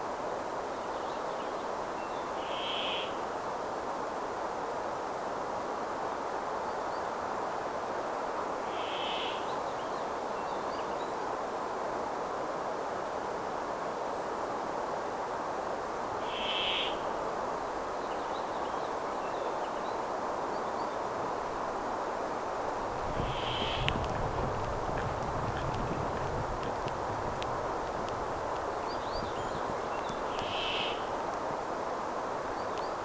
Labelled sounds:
Brambling (Fringilla montifringilla)